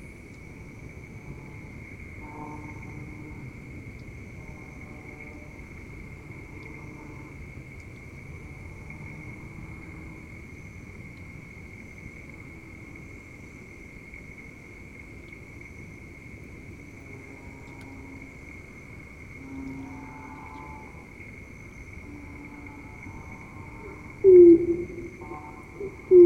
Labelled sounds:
Japanese Night Heron (Gorsachius goisagi)
- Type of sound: song